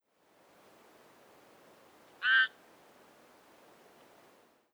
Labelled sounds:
Tundra Bean Goose (Anser serrirostris)
- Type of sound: flight call
- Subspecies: rossicus
- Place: Pillapalu, Anija Parish, Harju maakond, Estonia
- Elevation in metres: 90
- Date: 2021-03-26 17:00
- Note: A lone bird passing high overhead. HPF NR